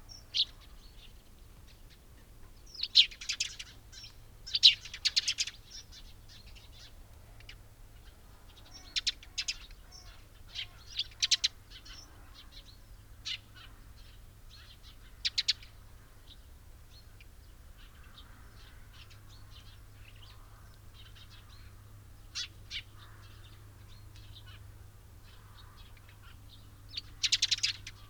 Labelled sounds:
Eurasian Tree Sparrow (Passer montanus)
- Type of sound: call